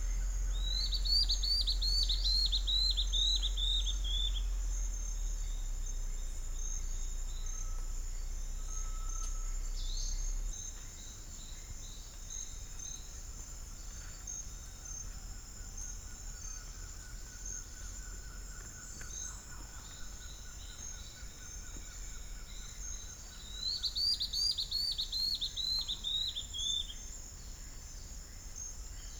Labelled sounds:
Spotted Antbird (Hylophylax naevioides)
- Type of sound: song
- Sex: male
- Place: Pipeline Road, Soberania National Park, Panama
- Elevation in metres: 70
- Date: 2017-04-07 06:30
- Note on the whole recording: Male sang from perches about 4 to 6 m from me, then flew past me with barely audible wing whirrs at 4:31. Loudest songs are at 0:00 and 4:04